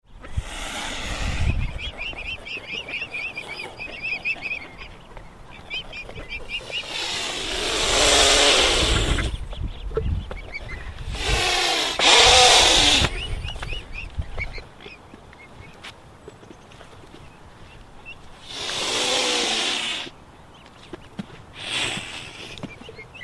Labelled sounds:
Mute Swan (Cygnus olor)
- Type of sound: calls in aggression
- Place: Wanstead Park, Greater London, United Kingdom
- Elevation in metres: 15
- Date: 2010-08-15 09:30
- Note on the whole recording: Being 'seen off' by a family of Mute Swans (2 adults and 6 juveniles) whilst I was counting wildfowl on a pond because I was on their patch. Expletives deleted!